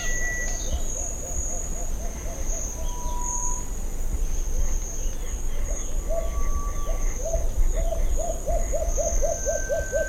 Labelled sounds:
Palau Fruit Dove (Ptilinopus pelewensis)
- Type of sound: song